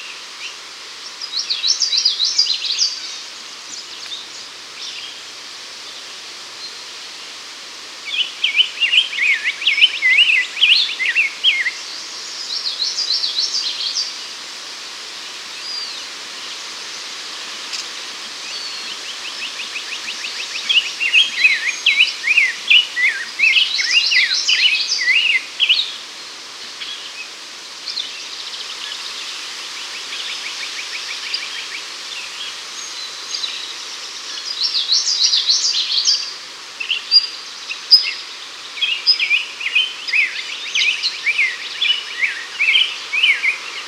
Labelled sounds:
Rose-breasted Grosbeak (Pheucticus ludovicianus)
- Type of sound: song